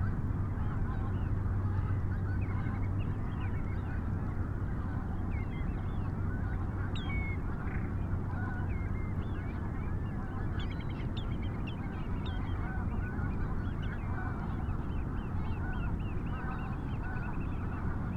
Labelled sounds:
Pink-footed Goose (Anser brachyrhynchus)